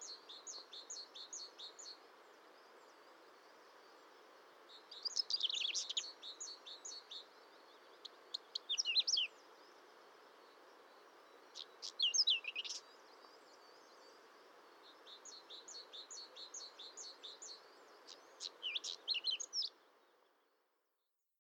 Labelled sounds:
Whinchat (Saxicola rubetra)
- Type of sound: song